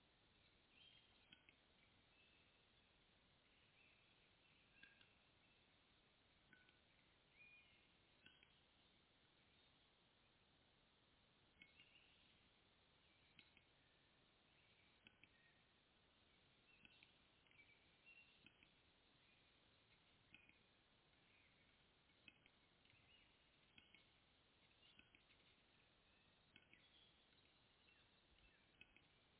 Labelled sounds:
Western Capercaillie (Tetrao urogallus)
- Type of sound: song